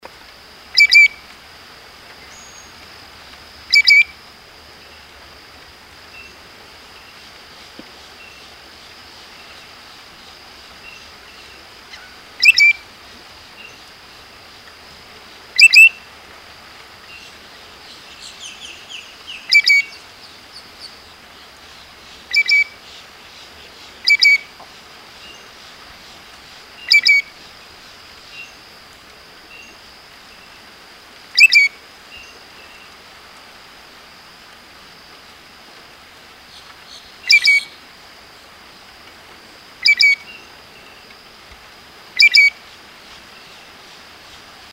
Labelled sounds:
Loggerhead Shrike (Lanius ludovicianus)
- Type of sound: song
- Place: Fred Howard Park, Tarpon Springs, Pinellas, Florida, United States
- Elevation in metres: 0
- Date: 2013-04-05 09:30